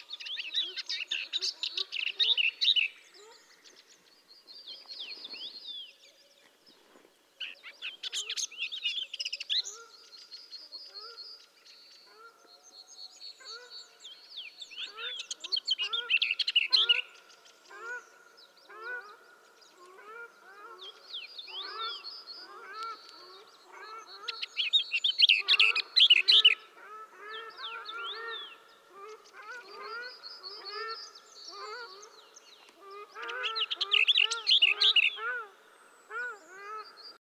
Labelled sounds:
Lesser Whitethroat (Curruca curruca)
- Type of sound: song